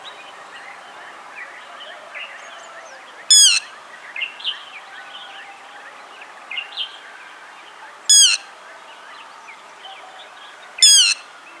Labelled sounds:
Yellow-wattled Lapwing (Vanellus malabaricus)
- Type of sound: call
- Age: adult
- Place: Badagabettu, Udupi, Karnataka, India
- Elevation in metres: 30
- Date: 2023-02-04 07:30
- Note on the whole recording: Habitat scrubs